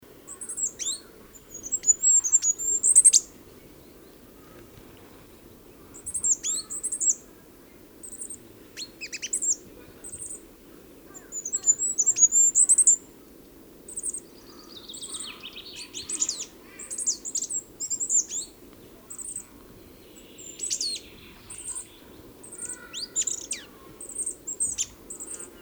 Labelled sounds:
Goldcrest (Regulus regulus)
- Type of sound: song
- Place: Stange, Innlandet, Norway
- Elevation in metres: 150
- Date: 2021-04-15 13:36